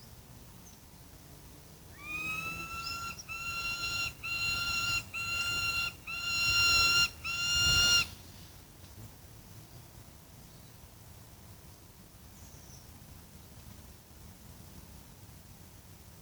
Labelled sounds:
Peregrine Falcon (Falco peregrinus)
- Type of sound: call